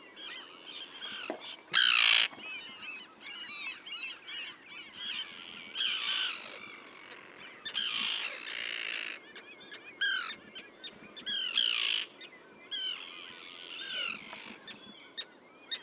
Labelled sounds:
Common Tern (Sterna hirundo)